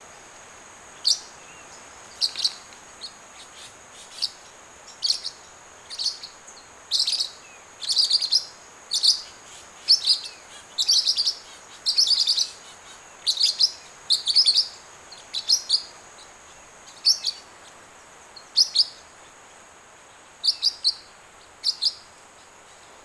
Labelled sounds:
Spectacled Parrotlet (Forpus conspicillatus)
- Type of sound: song
- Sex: female, male
- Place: Reserva Natural La Montaña del Ocaso, Quimbaya, Quindío, Colombia
- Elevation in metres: 1000
- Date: 2013-01-10 09:00
- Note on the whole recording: Macho y hembra vocalizando arbustos de Gliricidia sepium al borde la carretera